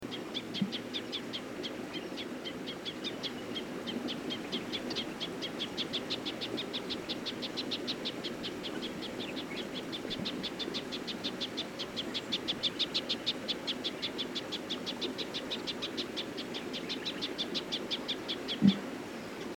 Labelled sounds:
Shining Sunbird (Cinnyris habessinicus)
- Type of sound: call
- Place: Ain Hamran, Oman
- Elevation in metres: 50
- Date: 2010-01-31 09:00
- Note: Beautiful bird